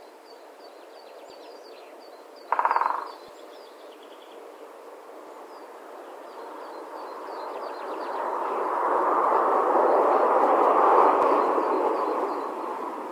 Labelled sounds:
Great Spotted Woodpecker (Dendrocopos major)